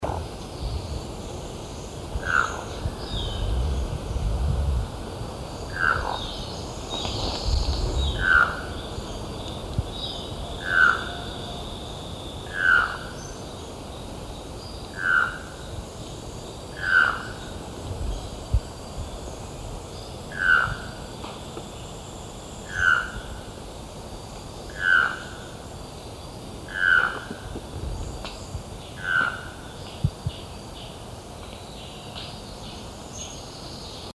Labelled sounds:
Channel-billed Toucan (Ramphastos vitellinus)
- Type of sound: song
- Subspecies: culminatus
- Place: Morona-Santiago: w-slope Cord. de Cutucú, Ecuador
- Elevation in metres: 1335
- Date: 2002-08-24 09:30